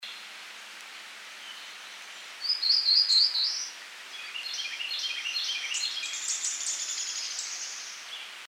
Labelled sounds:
Black-throated Blue Warbler (Setophaga caerulescens)
- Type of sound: song
- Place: W Lancaster, Lancaster Co., Pennsylvania, United States
- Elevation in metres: 130
- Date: 2012-05-07 09:55
- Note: Natural song from a male about 2m up in understory of second-growth greenspace along creek. Flew after giving this song (dammit)